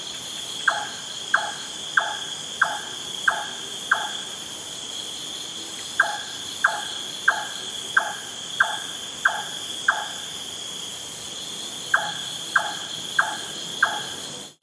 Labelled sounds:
Large-tailed Nightjar (Caprimulgus macrurus)
- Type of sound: song